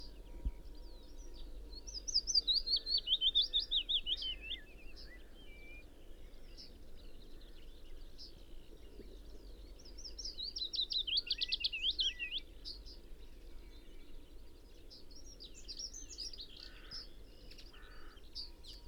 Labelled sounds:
Willow Warbler (Phylloscopus trochilus)
- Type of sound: song
- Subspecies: trochilus
- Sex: male
- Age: adult
- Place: Ryedale District, (near Weaverthorpe), North Yorkshire, England, United Kingdom
- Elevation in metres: 90
- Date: 2020-05-27 07:14